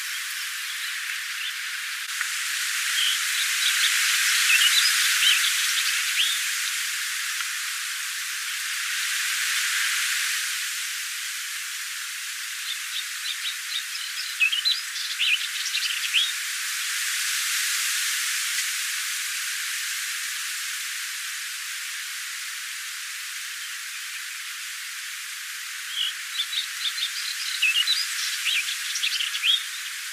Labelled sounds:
Melodious Warbler (Hippolais polyglotta)
- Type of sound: song
- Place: Sévérac-le-Château, Aveyron, Midi-Pyrénées, France
- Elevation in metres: 700
- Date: 2013-06-17 13:00
- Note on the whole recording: I think of a Hippolais polyglotta but I am not sure !